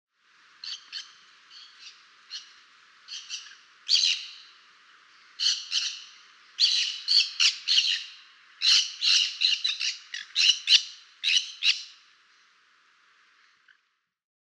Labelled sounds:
Green-cheeked Parakeet (Pyrrhura molinae)
- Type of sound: call
- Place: Calilegua NP, Jujuy, Argentina
- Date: 2013-10-20 16:00